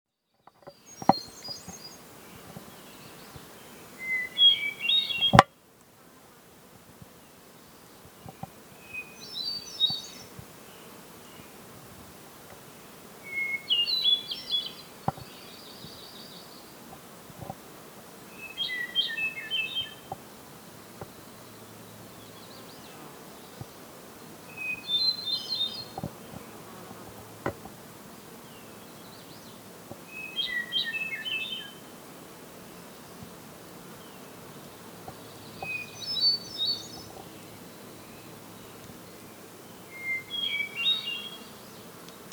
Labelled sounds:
Hermit Thrush (Catharus guttatus)
- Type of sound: song
- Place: Whitetop Mountain, Grayson County, Virginia, United States
- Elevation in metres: 1700
- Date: 2019-06-27 11:00
- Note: This is a target species for breeding birds in this area of Virginia. It can be heard singing in the woods behind the cell station at the very top of Whitetop. It was seen briefly on a branch. Robin-sized, brown bird. Seen and heard vocalizing